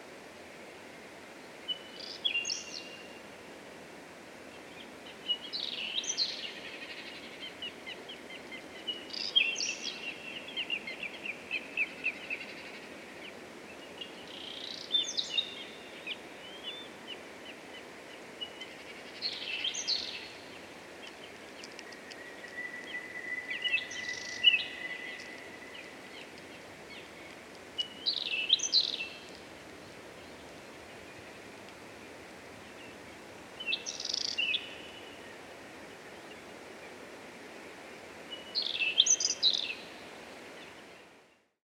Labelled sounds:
Whinchat (Saxicola rubetra)
- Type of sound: song